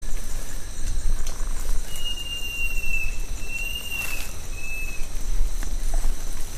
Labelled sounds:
Pale-faced Bare-eye (Phlegopsis borbae)
- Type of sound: song
- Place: PN da Amazônia, PA, Brazil
- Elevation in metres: 60
- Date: 2017-07-23 17:00
- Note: Song in response to playback from a bird at small antswarm